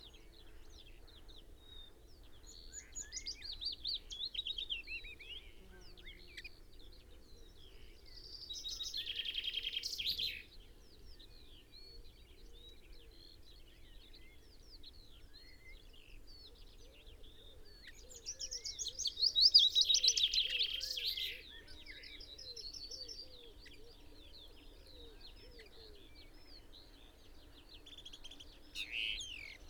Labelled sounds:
Willow Warbler (Phylloscopus trochilus)
- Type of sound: song
- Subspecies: trochilus
- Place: Ryedale District, (near Helperthorpe), North Yorkshire, England, United Kingdom
- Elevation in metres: 80
- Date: 2019-06-03 04:56
- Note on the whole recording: Willow warbler song ... not filtered ... parabolic ... background noise ... the bird is in its nesting area ... it moves down a stalk to visit the nest in deep vegetation ... bird flies off at the end of the visit ... the nest is three metres from the road and the same distance to a hedgerow